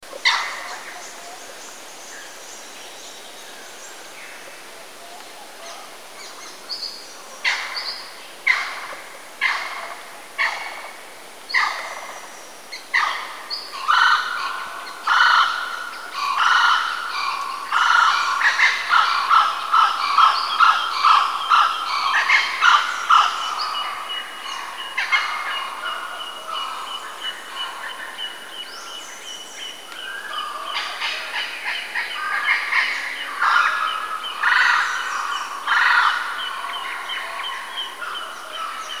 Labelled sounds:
Blue-winged Kookaburra (Dacelo leachii)
- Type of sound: call
- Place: Waam, Wasur NP, Indonesia
- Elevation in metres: 11
- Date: 2019-08-28 08:34